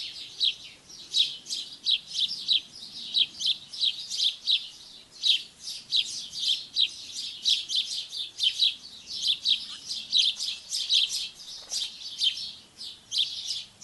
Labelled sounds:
House Sparrow (Passer domesticus)